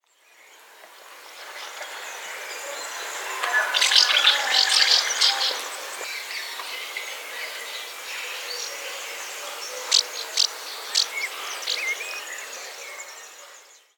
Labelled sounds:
Common House Martin (Delichon urbicum)
- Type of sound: flight call
- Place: Avesa, Verona, Veneto, Italy
- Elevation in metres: 100
- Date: 2019-04-07 08:00